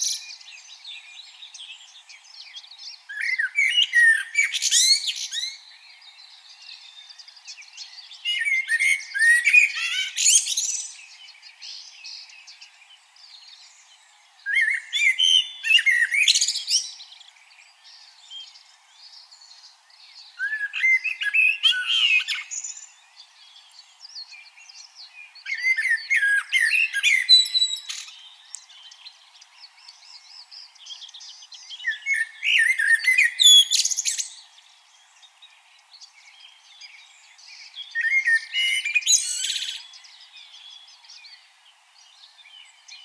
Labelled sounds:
Common Blackbird (Turdus merula)
- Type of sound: song